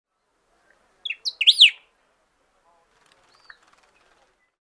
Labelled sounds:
Golden-billed Saltator (Saltator aurantiirostris)
- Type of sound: song
- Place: Inca Bridge, Machu Picchu, Peru
- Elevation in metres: 2400
- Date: 2016-12-20